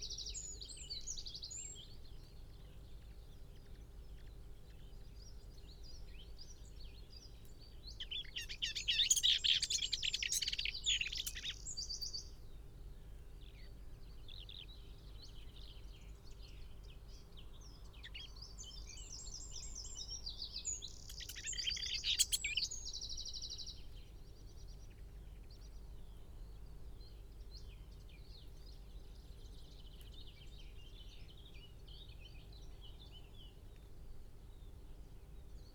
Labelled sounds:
Lesser Whitethroat (Curruca curruca)